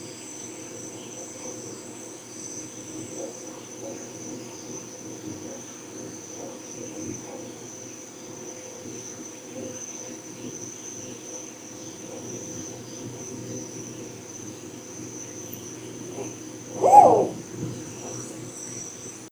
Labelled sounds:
Black-banded Owl (Strix huhula)
- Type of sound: song